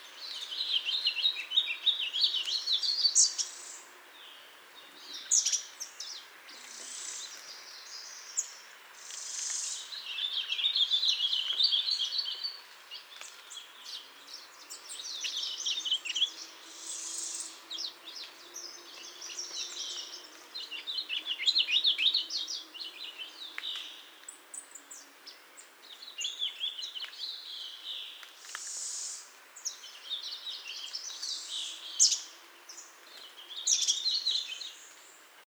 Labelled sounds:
Painted Whitestart (Myioborus pictus)
- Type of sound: song